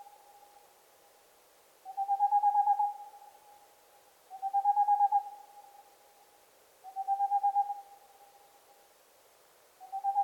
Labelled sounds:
Boreal Owl (Aegolius funereus)
- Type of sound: song